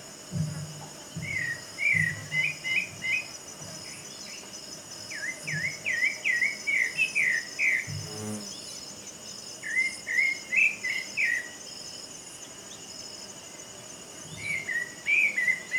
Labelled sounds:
Pale-breasted Thrush (Turdus leucomelas)
- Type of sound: song